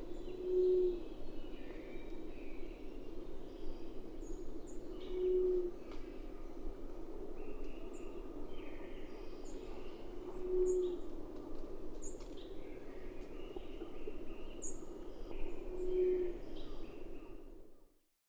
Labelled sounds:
White-faced Quail-Dove (Zentrygon albifacies)
- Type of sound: song